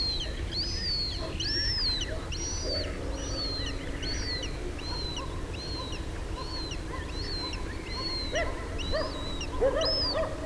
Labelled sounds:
Western Marsh Harrier (Circus aeruginosus)